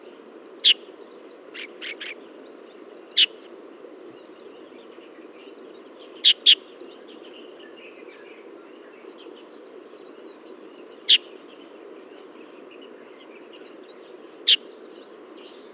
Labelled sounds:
Light-vented Bulbul (Pycnonotus sinensis)
- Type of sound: call
- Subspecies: formosae
- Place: Qingshuigou Creek River fish reserve, Lugu Township, Nantou County, Taiwan Province, Taiwan
- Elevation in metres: 240
- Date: 2018-03-17 08:38